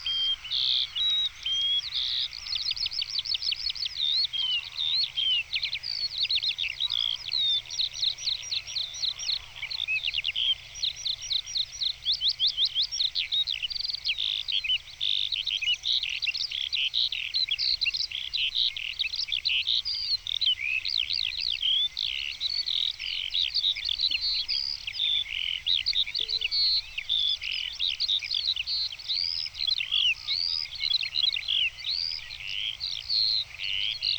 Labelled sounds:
Eurasian Skylark (Alauda arvensis)
- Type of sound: song